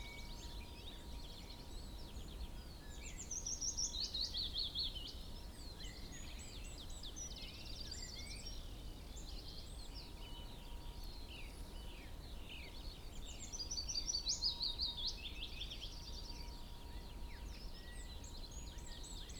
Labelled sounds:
Willow Warbler (Phylloscopus trochilus)
- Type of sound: song